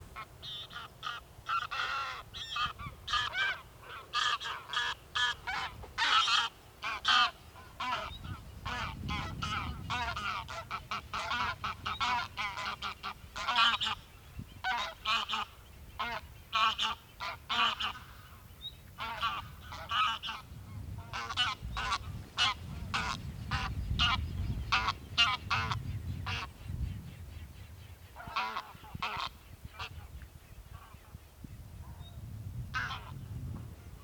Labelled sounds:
Greylag Goose (Anser anser)
- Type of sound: flight call
- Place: Gmina Krzywiń (near Jerka), Kościan County, Greater Poland Voivodeship, Poland
- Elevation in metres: 70
- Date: 2021-08-10 09:29
- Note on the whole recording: Flooded meadows in small river valley. Recorder Zoom H5+Sennheiser MKE600. No edit. The same birds as on XC672741